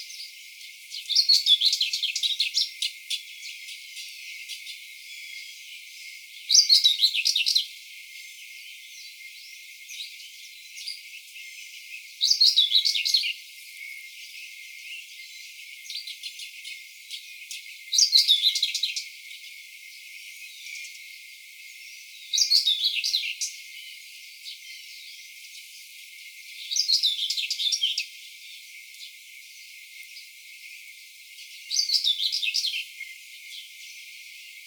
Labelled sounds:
Common Whitethroat (Curruca communis)
- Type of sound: song